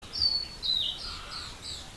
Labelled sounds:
Steere's Liocichla (Liocichla steerii)
- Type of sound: song
- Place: No.198, Renhe Rd., Ren’ai Township, Nantou County, Taiwan
- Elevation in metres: 1875
- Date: 2011-06-04 14:51